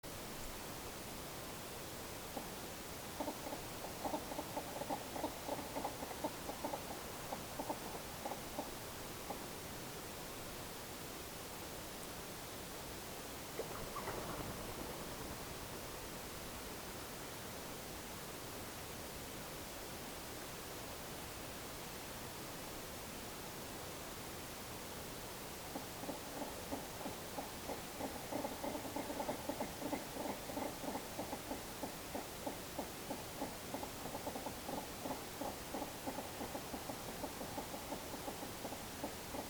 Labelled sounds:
Northern Shoveler (Spatula clypeata)
- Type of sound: call
- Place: Momskiy Natsional'nyy Ulus, Sakha Republic, Russian Federation
- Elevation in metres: 500
- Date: 2021-06-12 23:00